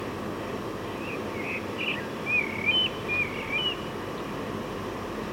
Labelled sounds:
Eurasian Stone-curlew (Burhinus oedicnemus)
- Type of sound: nocturnal flight call
- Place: Plaça Vila VNG - Catalunya, Spain
- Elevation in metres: 20
- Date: 2022-03-11 03:25
- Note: NocMig in the catalan coast